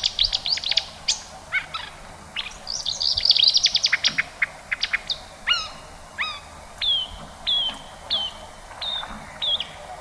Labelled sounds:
Marsh Warbler (Acrocephalus palustris)
- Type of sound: song